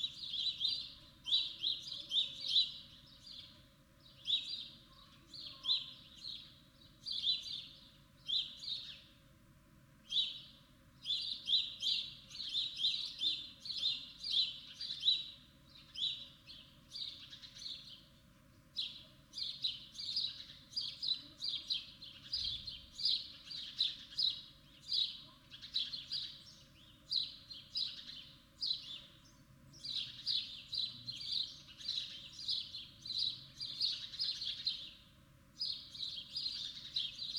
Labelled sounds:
House Sparrow (Passer domesticus)